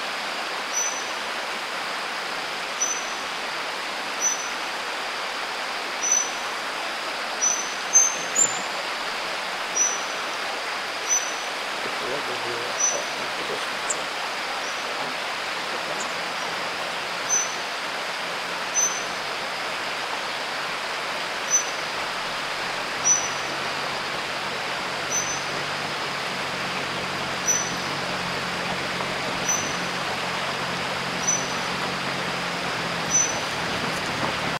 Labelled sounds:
Slaty-backed Forktail (Enicurus schistaceus)
- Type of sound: song